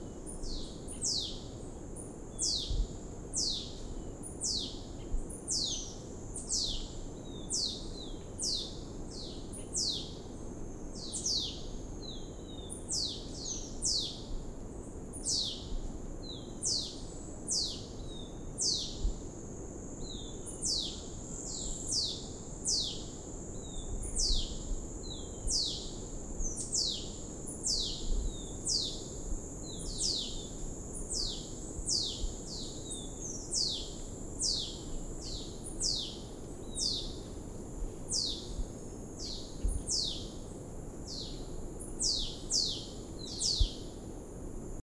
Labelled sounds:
Fulvous Shrike-Tanager (Lanio fulvus)
- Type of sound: song